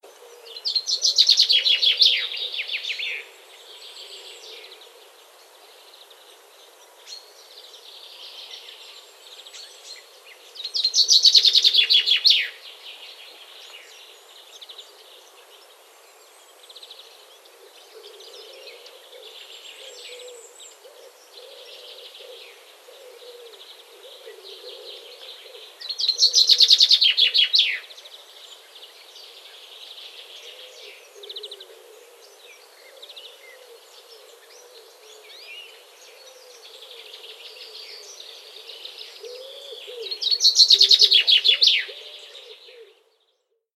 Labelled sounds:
Common Chaffinch (Fringilla coelebs)
- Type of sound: song
- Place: Monasteiro Lluc, Serra Tramuntana, Spain
- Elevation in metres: 480
- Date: 2017-03-11 09:10